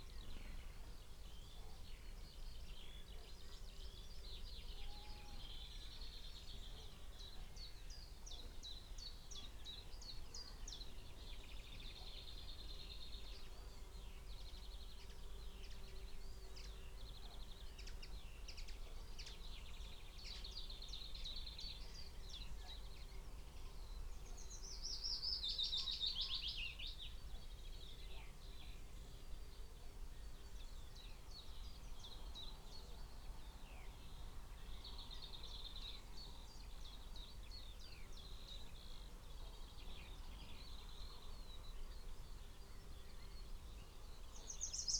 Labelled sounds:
Willow Warbler (Phylloscopus trochilus)